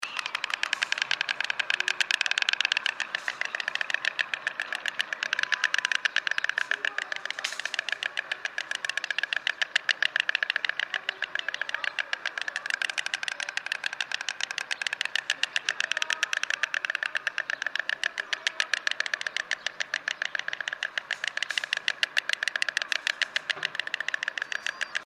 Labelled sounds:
White Stork (Ciconia ciconia)
- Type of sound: bill clattering
- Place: Lleida city, Catalonia, Spain
- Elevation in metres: 170
- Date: 2015-04-26 16:48
- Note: Two birds in a nest on the steeple of the old Sant Martí church